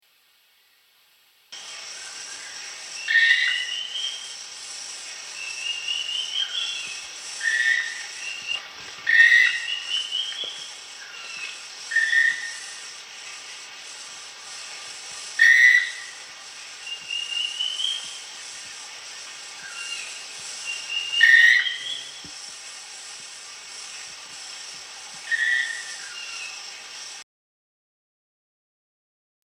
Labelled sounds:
Ratchet-tailed Treepie (Temnurus temnurus)
- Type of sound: ? call?
- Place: Vietnam